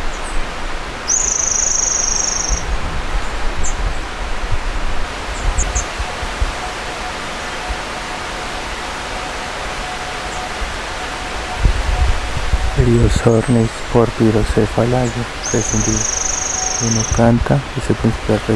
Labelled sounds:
White-sided Flowerpiercer (Diglossa albilatera)
- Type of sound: song